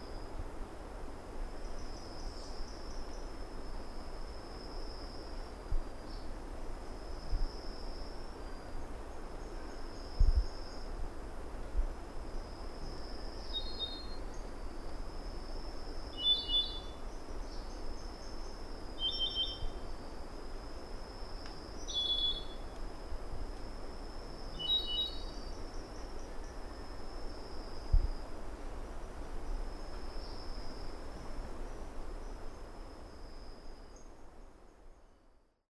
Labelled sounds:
Andean Solitaire (Myadestes ralloides)
- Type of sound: song